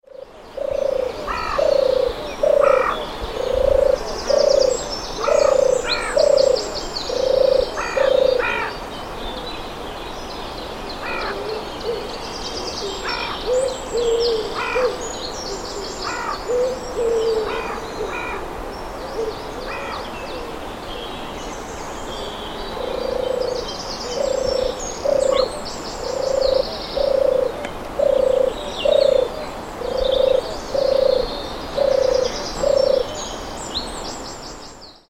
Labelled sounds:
European Turtle Dove (Streptopelia turtur)
- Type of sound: song
- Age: adult
- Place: San Vicenzo de Marantes, Busto, Santiago de Compostela, A Coruña, Galicia, Spain
- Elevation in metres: 300
- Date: 2021-04-24 11:30
- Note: LPF 2000 Hz. The first of the year